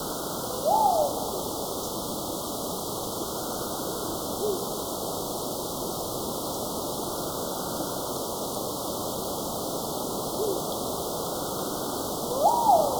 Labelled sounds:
African Wood Owl (Strix woodfordii)
- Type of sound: song
- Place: Dibililo camp, Mafwemiro forest, Mpwapwa, Dodoma Region, Tanzania
- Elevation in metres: 1972
- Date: 2019-06-08 06:17